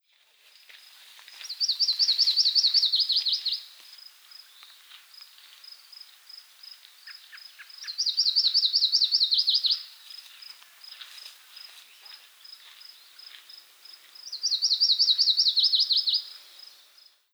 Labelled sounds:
Virginia's Warbler (Leiothlypis virginiae)
- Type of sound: song
- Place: Gregory Canyon, Boulder Co., Colorado, United States
- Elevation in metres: 1700
- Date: 2016-06-26 07:52
- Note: Male Virginia's Warbler singing from a Ponderosa pine in Gregory Canyon. Note: footsteps edited out of this recording